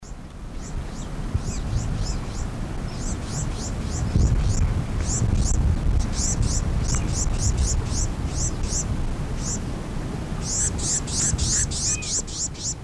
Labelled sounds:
Plumbeous Sierra Finch (Geospizopsis unicolor)
- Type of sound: Young calls
- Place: Laguna La Cubierta (origen Quebrada San Pacho), PN Los Nevados, Risaralda, Colombia
- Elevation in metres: 3750
- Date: 1998-11-30 15:56